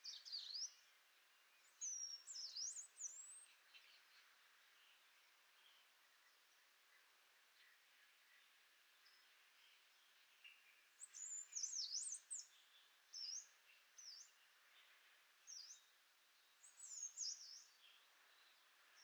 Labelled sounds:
Yellow-browed Warbler (Phylloscopus inornatus)
- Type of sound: song